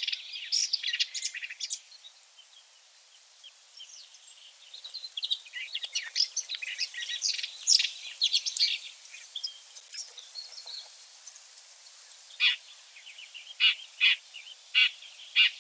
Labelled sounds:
Marsh Warbler (Acrocephalus palustris)